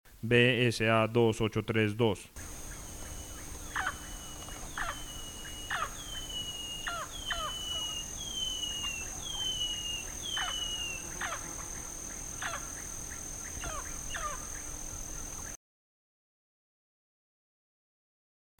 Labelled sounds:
Brown-headed Greenlet (Hylophilus brunneiceps)